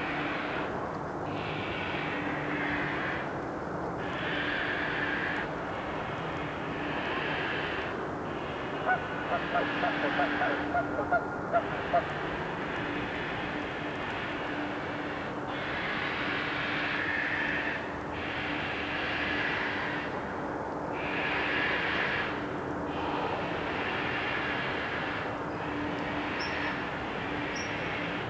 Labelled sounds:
Grey Heron (Ardea cinerea)